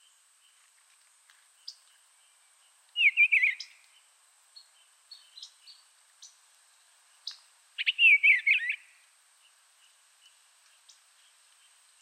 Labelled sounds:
Eastern Bluebird (Sialia sialis)